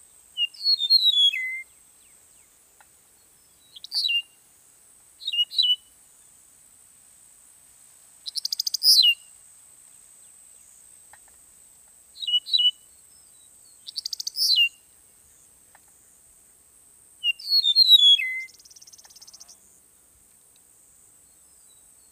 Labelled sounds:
Eastern Meadowlark (Sturnella magna)